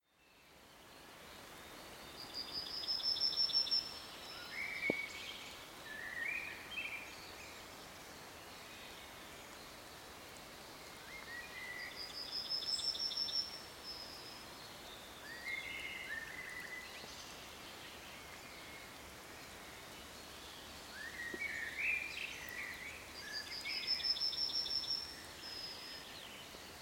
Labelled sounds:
Yellowhammer (Emberiza citrinella)
- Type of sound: song
- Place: Naturpark Stromberg-Heuchelberg, Baden-Württemberg, Germany
- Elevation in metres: 380
- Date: 2016-05-30
- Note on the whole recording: Can't remember exact location